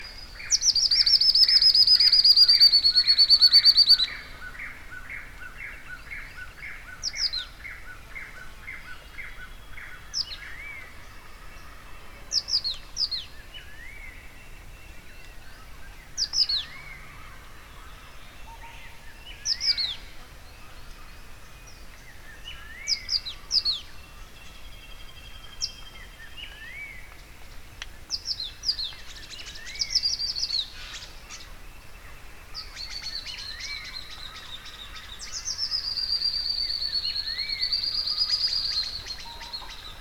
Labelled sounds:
Grey Elaenia (Myiopagis caniceps)
- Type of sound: song
- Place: Rio Cristalino Jungle Lodge, Mato Grosso, Brazil
- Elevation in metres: 200
- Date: 2005-07-24 07:00
- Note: ID certainty 100%. (Archiv. tape 374 side A track 30 seq. A)